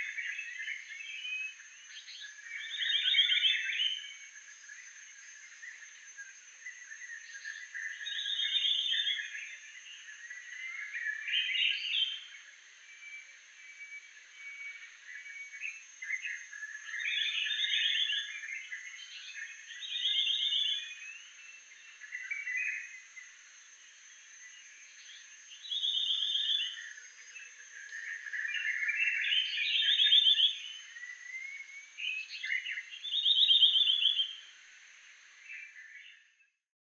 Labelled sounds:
Red-bellied Paradise Flycatcher (Terpsiphone rufiventer)
- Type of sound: song